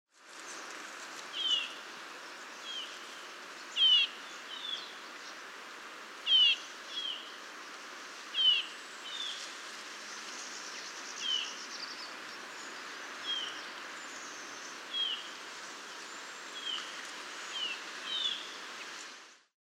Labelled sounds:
Stripe-throated Yuhina (Yuhina gularis)
- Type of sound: call
- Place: Eagle Nest pass area, Arrunachal Pradesh, India
- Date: 2018-03-31 06:30